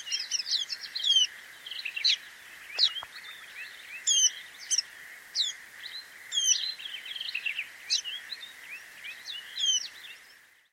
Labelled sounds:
Cape White-eye (Zosterops virens)
- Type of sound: call